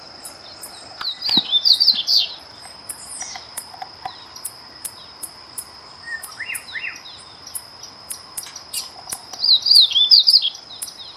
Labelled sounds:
Yellow-bellied Seedeater (Sporophila nigricollis)
- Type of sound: song
- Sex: male
- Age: adult
- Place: Setor Samambaia, mata seca, perto da UFG-Agronomia, Goiânia-Goiás, Brazil
- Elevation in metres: 750
- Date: 2020-04-22 7:20